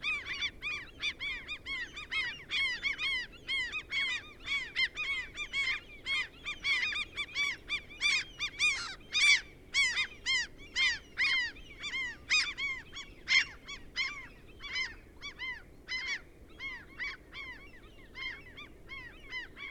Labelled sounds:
Common Gull (Larus canus)